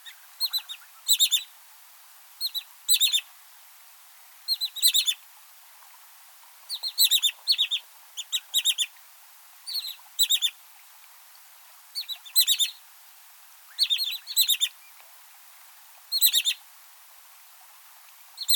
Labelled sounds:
Wood Sandpiper (Tringa glareola)
- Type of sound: call